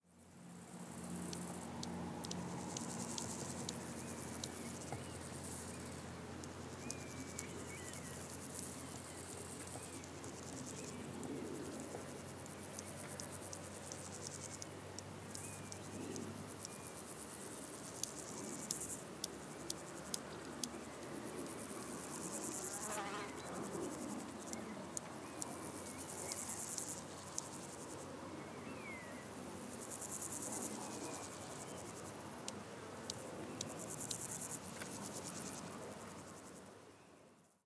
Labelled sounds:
Large Marsh Grasshopper (Stethophyma grossum)
- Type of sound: calling song, song
- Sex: male
- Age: adult
- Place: Ludwigsburg (near Vaihingen an der Enz), Stuttgart, Baden-Württemberg, Germany
- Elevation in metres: 200
- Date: 2019-07-15 11:34